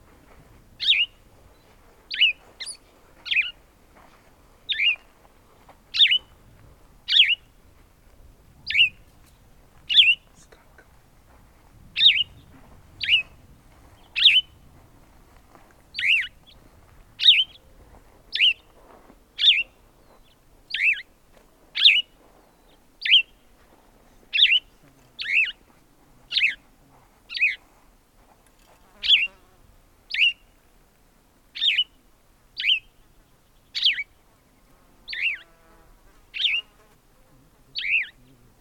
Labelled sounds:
Grey Vireo (Vireo vicinior)
- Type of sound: song
- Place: Bob's Gap, Los Angeles County, California, United States
- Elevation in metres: 1200
- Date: 2018-04-14 8:33